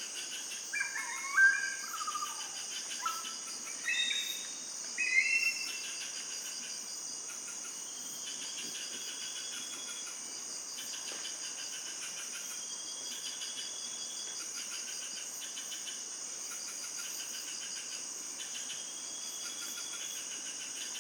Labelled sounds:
Dusky Megapode (Megapodius freycinet)
- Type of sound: song